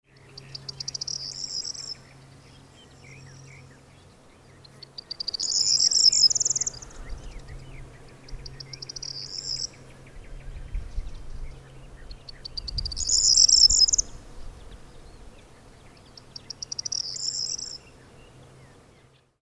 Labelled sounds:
Corn Bunting (Emberiza calandra)
- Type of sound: song
- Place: Vilajuïga, Girona, Catalonia, Spain
- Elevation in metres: 170
- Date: 2012-04-29 09:30